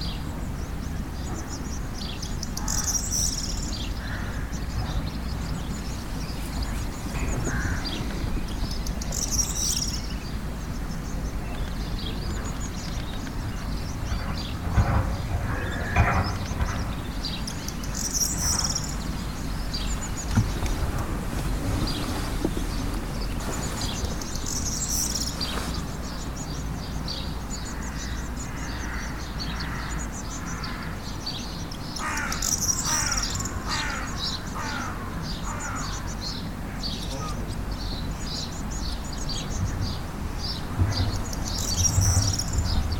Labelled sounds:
Corn Bunting (Emberiza calandra)
- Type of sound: song